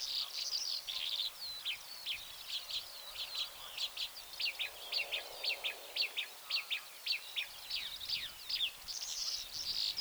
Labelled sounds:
Calandra Lark (Melanocorypha calandra)
- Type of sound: song